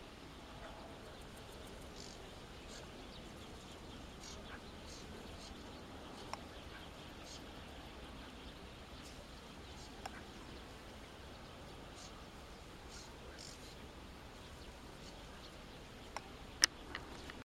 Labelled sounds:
Sedge Warbler (Acrocephalus schoenobaenus)
- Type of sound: call